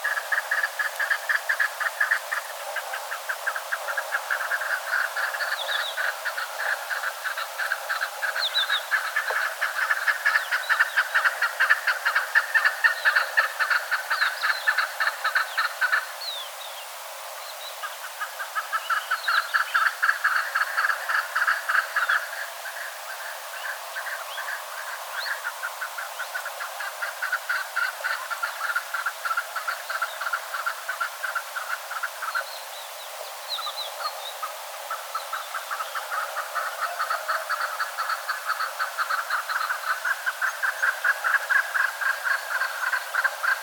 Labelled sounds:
Chukar Partridge (Alectoris chukar)
- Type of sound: call